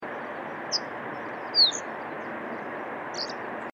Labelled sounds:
Horned Lark (Eremophila alpestris)
- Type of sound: alarm call, call, flight call
- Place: North Norfolk District, Norfolk, England, United Kingdom
- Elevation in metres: 0
- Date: 2016-11-11 10:00